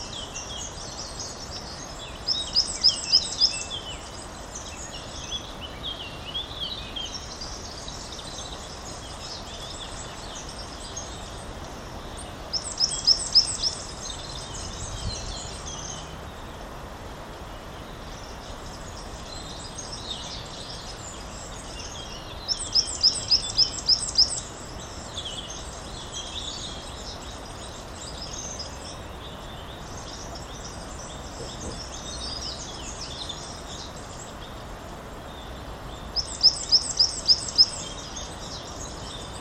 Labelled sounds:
Coal Tit (Periparus ater)
- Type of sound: song
- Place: Vila Real, Vila Real, Portugal
- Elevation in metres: 500
- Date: 2017-03-20 12:00